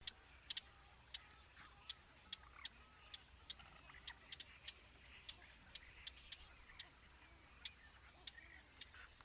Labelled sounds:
Clamorous Reed Warbler (Acrocephalus stentoreus)
- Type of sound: call
- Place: Al-Ahsa, Eastern Province, Saudi Arabia
- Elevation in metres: 100
- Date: 2020-10-30 06:30